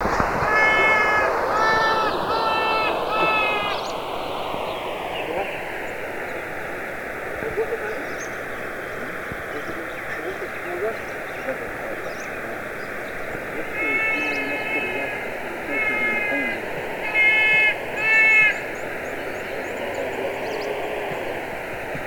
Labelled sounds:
Trumpeter Hornbill (Bycanistes bucinator)
- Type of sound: call
- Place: Thika, Chania Falls, Kenya
- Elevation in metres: 1475
- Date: 2000-07-09